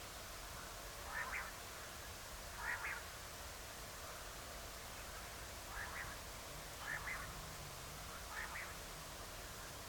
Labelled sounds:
Common Quail (Coturnix coturnix)
- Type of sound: nocturnal flight call
- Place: Arrondissement de Poitiers (near Liniers), Vienne, Nouvelle-Aquitaine, France
- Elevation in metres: 130
- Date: 2022-04-14 01:00